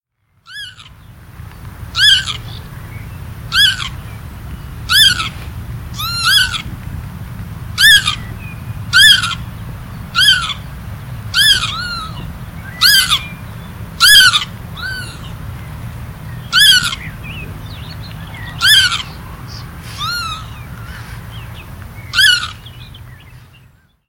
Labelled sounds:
Northern Lapwing (Vanellus vanellus)
- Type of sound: alarm call
- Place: Kiesgrube Kressbronn FN Bodenseekreis (near Kressbronn am Bodensee), Baden-Württemberg, Germany
- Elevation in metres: 420
- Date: 2016-05-26 10:00
- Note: breeding birds